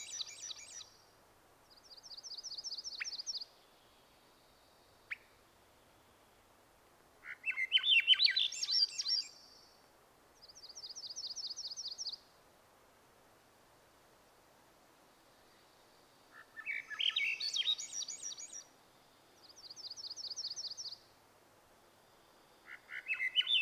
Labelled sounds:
Swainson's Thrush (Catharus ustulatus)